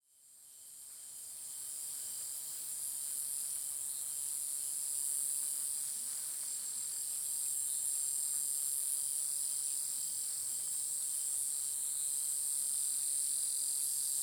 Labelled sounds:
Pseudorhynchus crassiceps
- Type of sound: calling song
- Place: Jiuduansha Wetland National Nature Reserve, Shanghai, China
- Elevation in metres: 0
- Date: 2023-09-06 20:57